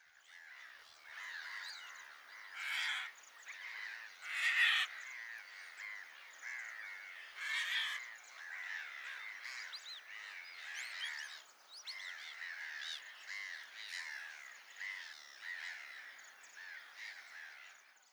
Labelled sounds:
Caspian Tern (Hydroprogne caspia)
- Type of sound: call
- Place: Diakhanor, Palmarin, Fatick, Senegal
- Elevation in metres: 2
- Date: 2017-09-02 07:15